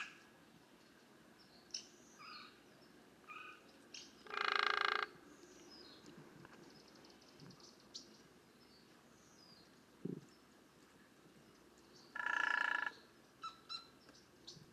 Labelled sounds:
Ladder-backed Woodpecker (Dryobates scalaris)